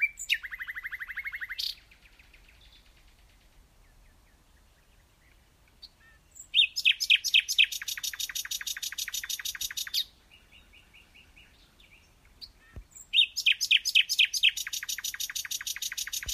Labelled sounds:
Common Nightingale (Luscinia megarhynchos)
- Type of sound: song